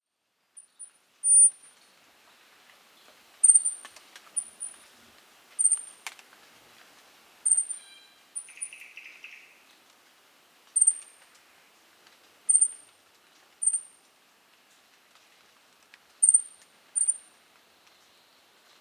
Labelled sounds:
Bornean Stubtail (Urosphena whiteheadi)
- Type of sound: song
- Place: Kiau view Trail, Kinabalu Park, Sabah, Malaysia
- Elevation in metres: 1700
- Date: 2017-12-28 16:30